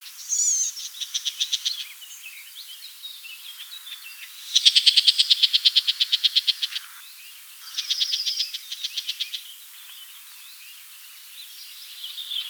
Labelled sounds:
Red-backed Shrike (Lanius collurio)
- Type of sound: alarm call, call
- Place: Kiesgrube Memming/Egelsee, Hofstetten near Landsberg/Lech, Oberbayern, Bayern, Germany
- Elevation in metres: 700
- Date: 2022-06-22 07:10